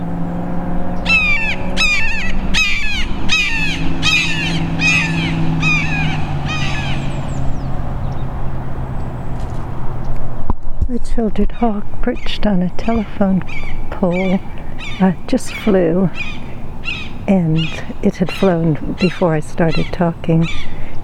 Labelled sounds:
Red-shouldered Hawk (Buteo lineatus)
- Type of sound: call